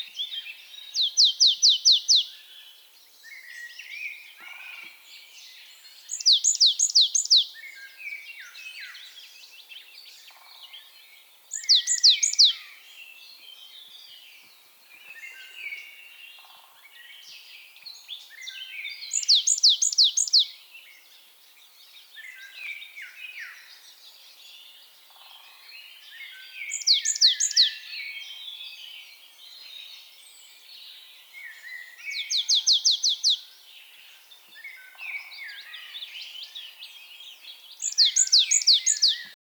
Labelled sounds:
Marsh Tit (Poecile palustris)
- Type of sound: song